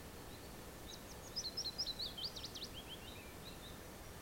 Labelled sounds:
Willow Warbler (Phylloscopus trochilus)
- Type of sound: song
- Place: Kalmthout, Antwerpen, Vlaanderen, Belgium
- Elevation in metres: 20
- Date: 2019-03-23 00:00